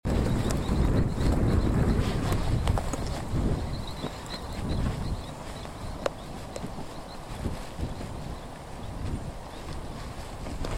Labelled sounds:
Quailfinch (Ortygospiza atricollis)
- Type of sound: flight call
- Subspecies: atricollis
- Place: Nasia Pond, West Mamprusi, Northern, Ghana
- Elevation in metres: 120
- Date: 2014-04-05 11:30